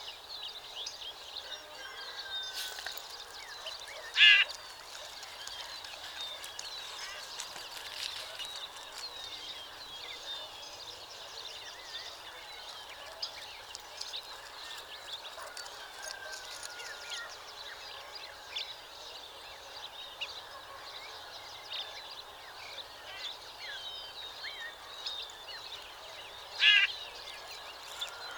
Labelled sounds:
Black-vented Oriole (Icterus wagleri)
- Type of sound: call